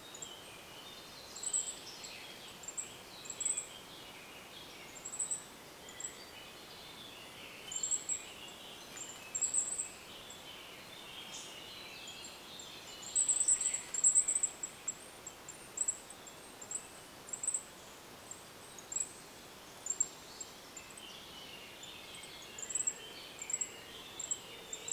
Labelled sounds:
Common Firecrest (Regulus ignicapilla)